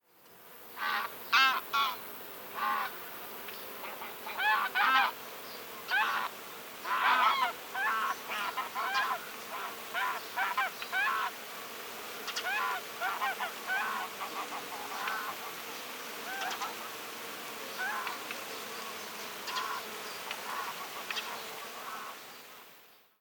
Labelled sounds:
Greylag Goose (Anser anser)
- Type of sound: flight call
- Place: Gmina Krzywiń (near Krzywiń), kościański, wielkopolskie, Poland
- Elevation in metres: 70
- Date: 2021-08-10 09:30
- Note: Small forest, fields and meadows ecotone. ME 66, Tascam DR-100 MK III